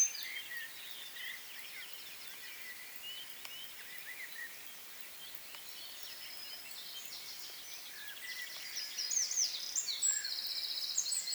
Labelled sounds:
Eurasian Wren (Troglodytes troglodytes)
- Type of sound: song